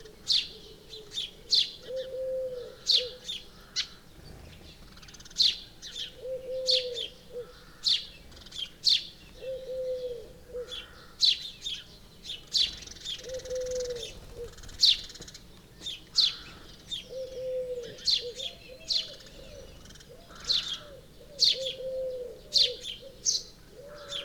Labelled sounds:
Eurasian Tree Sparrow (Passer montanus)
- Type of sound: call